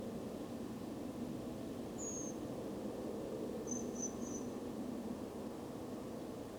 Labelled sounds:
Common Blackbird (Turdus merula)
- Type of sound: call, flight call, nocturnal flight call
- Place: Great Britain (near Scopwick), Lincolnshire, England, United Kingdom
- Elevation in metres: 20
- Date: 2021-11-10 00:16
- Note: Recorder runs all night in garden in rural Lincolnshire. Redwing and then triple Blackbird nocturnal flight calls